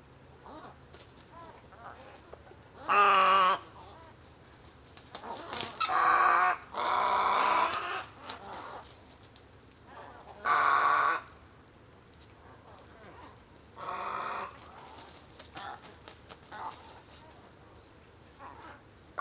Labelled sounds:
Little Egret (Egretta garzetta)
- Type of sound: call